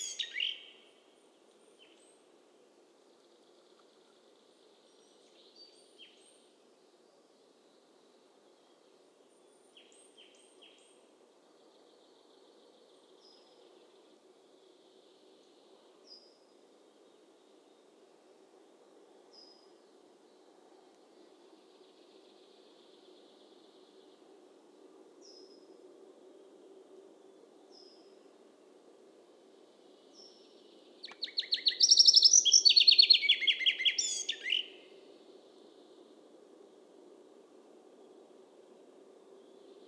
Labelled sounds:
Taiga Flycatcher (Ficedula albicilla)